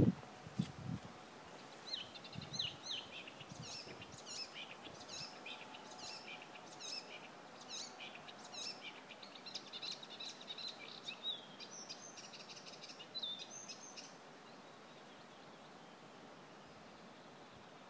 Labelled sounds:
Blyth's Reed Warbler (Acrocephalus dumetorum)
- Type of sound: song